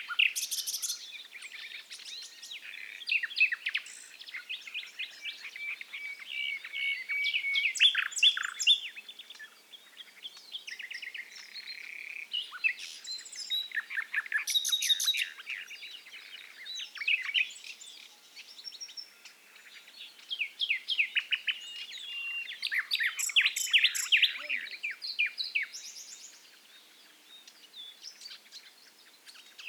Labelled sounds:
Common Nightingale (Luscinia megarhynchos)
- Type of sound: song